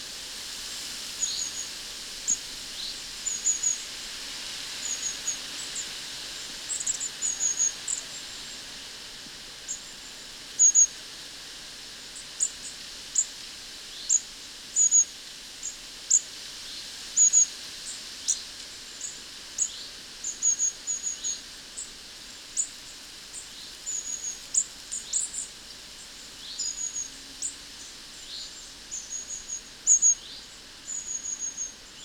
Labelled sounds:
Long-tailed Tit (Aegithalos caudatus)
- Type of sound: call